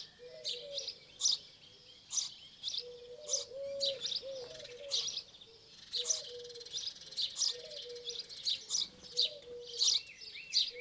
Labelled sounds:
Eurasian Tree Sparrow (Passer montanus)